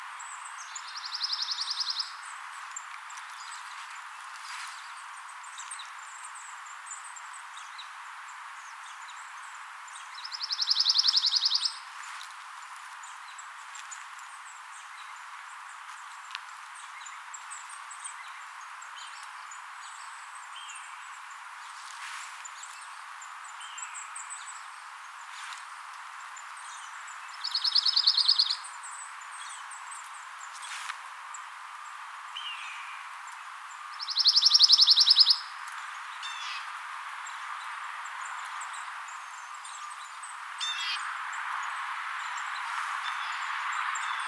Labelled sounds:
Pine Warbler (Setophaga pinus)
- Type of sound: song
- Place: Deep Run Preserve (near Old Bridge), Middlesex County, New Jersey, United States
- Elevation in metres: 0
- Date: 2021-03-26 08:00
- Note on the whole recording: Mixed hardwood/pine forest